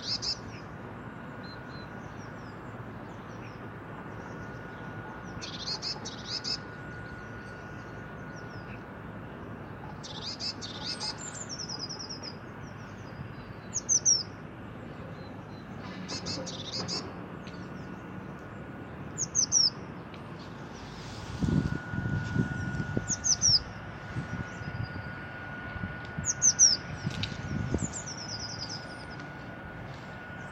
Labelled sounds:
Eurasian Blue Tit (Cyanistes caeruleus)